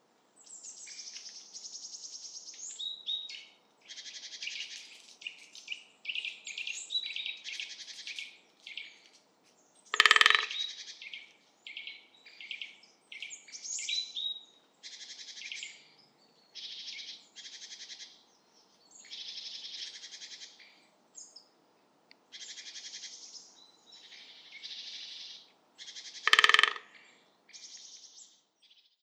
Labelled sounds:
Great Spotted Woodpecker (Dendrocopos major)
- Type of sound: drumming